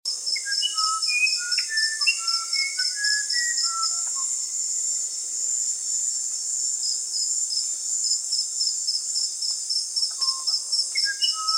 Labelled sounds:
Musician Wren (Cyphorhinus arada)
- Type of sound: song
- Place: Ecuador Sacha Lodge, Sucumbios, Ecuador
- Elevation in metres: 250
- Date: 2006-08-03 17:35